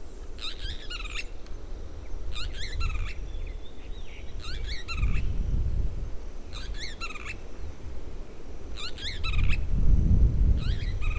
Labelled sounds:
Boat-billed Flycatcher (Megarynchus pitangua)
- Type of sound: song